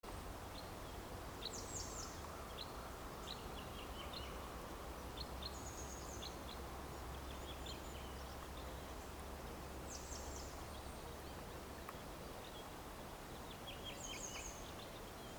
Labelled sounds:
Grey Wagtail (Motacilla cinerea)
- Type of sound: song
- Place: Noyabrsk, Gorod Noyabr'sk, Yamalo-Nenetskiy, Russian Federation
- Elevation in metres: 100
- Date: 2018-05-28 05:30